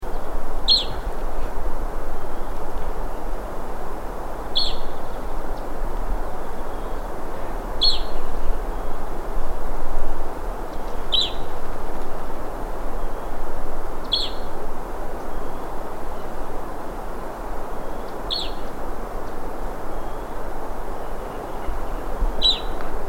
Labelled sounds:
Evening Grosbeak (Hesperiphona vespertina)
- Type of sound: call
- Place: Junction Creek Campground, San Juan NF, La Plata County, Colorado, United States
- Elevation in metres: 2200
- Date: 2014-06-01 19:25
- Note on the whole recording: Bird calling from ponderosa pine in camping area, about 20m up. Signal amplified a few dB